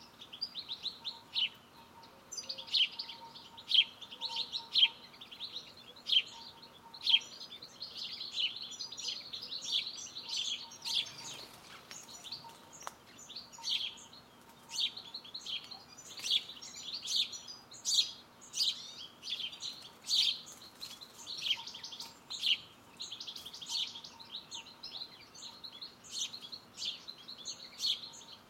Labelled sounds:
House Sparrow (Passer domesticus)